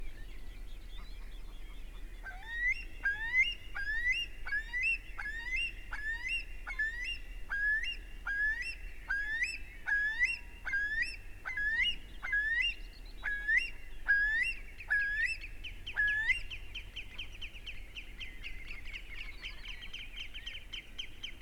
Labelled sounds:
Eurasian Curlew (Numenius arquata)
- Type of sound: call, flight call, song
- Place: Dervaig, Argyll and Bute, United Kingdom
- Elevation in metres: 0
- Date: 2015-04-13 05:37
- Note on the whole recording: Curlew call soundscape ... not filtered ... parabolic